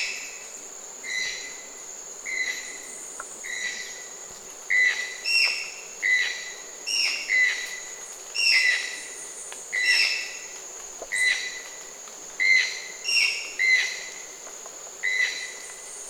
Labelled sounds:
Channel-billed Toucan (Ramphastos vitellinus)